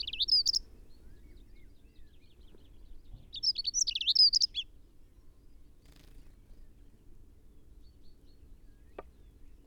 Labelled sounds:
Dunnock (Prunella modularis)
- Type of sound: song
- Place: Ryedale District (near West Lutton), North Yorkshire, England, United Kingdom
- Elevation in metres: 100
- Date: 2016-04-16 06:58